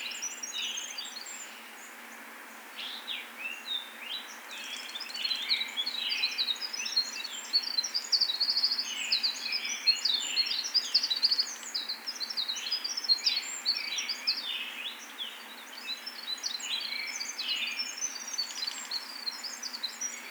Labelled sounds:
Winter Wren (Troglodytes hiemalis)
- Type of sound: song